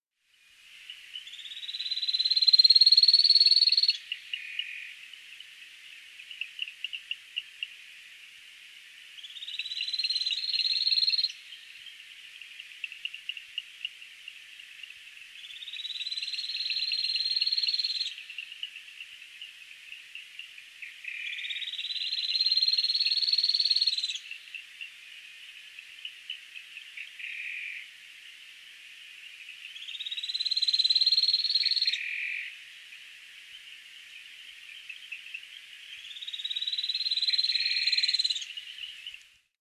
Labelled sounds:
Eye-ringed Thistletail (Asthenes palpebralis)
- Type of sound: song
- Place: Carrizales bridge area, Junín, Peru
- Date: 2008-08-07 12:00
- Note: ID certainty 100%. (Archiv. tape 538 side A track 160 seq. A)